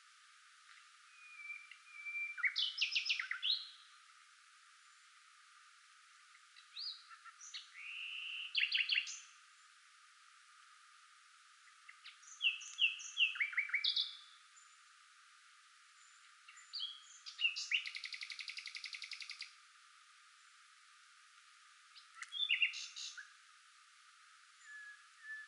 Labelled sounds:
Common Nightingale (Luscinia megarhynchos)
- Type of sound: song